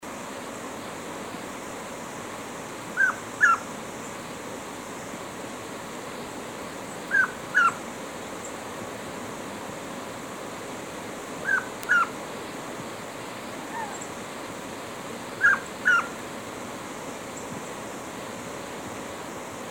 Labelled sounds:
Tawny Antpitta (Grallaria quitensis)
- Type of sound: song
- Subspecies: quitensis
- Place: Pichincha: Loma Yanayacu Polylepis forest, Volcán Pichincha, Ecuador
- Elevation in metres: 3750
- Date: 1983-10-01